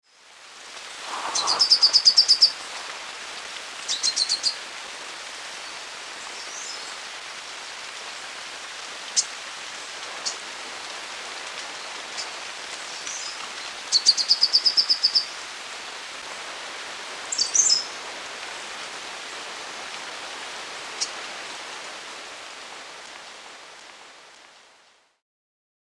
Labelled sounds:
Luzon Sunbird (Aethopyga jefferyi)
- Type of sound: song
- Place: Mount Polis, Luzon, Philippines